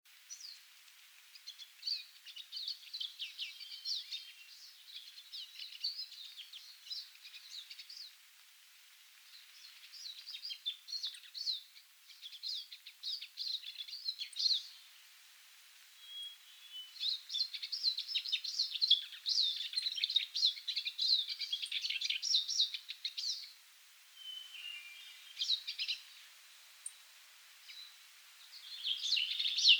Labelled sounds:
Pine Siskin (Spinus pinus)
- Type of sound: call, song
- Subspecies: macroptera
- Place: Observatorio area, Sierra San Pedro Martir, Baja California, Mexico
- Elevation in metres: 2600
- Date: 2001-06-15 13:30
- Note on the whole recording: 1st recording of two; both recordings have appropriation, and I'm not sure if the crossbill calls are real or imitations (I did not have crossbill in my notes for that day); 01/13/18: subsequently to the above, I have also added parts of these recordings as XC399198, calling it Pine Siskin, and raising the issue of the apparent appropriation of Crossbill flight notes (Type 2)